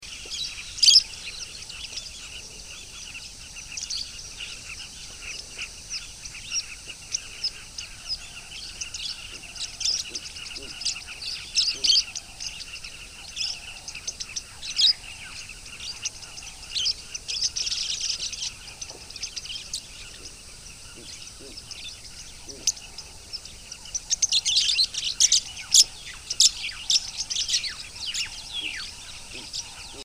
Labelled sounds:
Lilian's Lovebird (Agapornis lilianae)
- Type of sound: call
- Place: South Luangwa National Park Lodge, Zambia
- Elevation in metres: 510
- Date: 2006-09-06 07:00